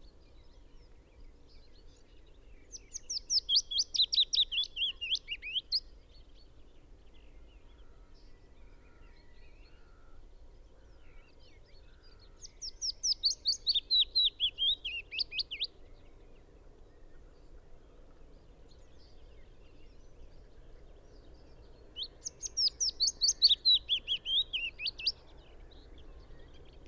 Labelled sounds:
Willow Warbler (Phylloscopus trochilus)
- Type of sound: song